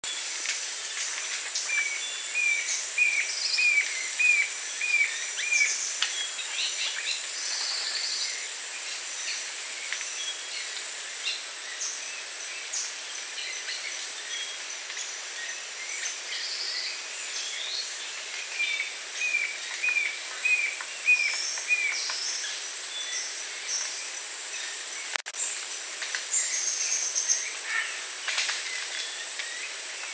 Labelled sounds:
Sclater's Antwren (Myrmotherula sclateri)
- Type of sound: song
- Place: Pousada Thaimaçu. Rio São Benedito, Brazil
- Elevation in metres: 170
- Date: 2003-04-12 08:20